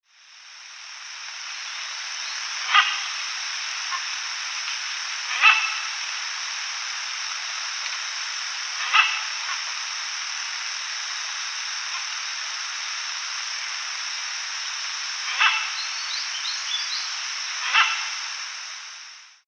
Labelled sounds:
Knobbed Hornbill (Rhyticeros cassidix)
- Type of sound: call
- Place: Lore Lindu National Park, Sulawesi, Indonesia
- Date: 2006-10-02